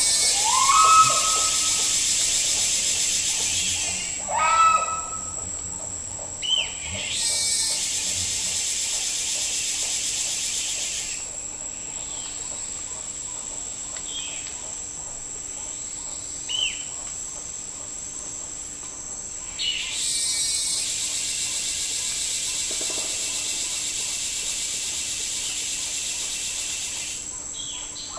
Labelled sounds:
Spix's Guan (Penelope jacquacu)